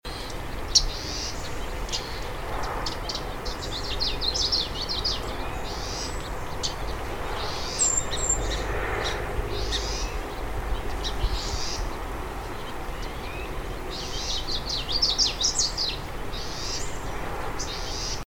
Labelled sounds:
Common Yellowthroat (Geothlypis trichas)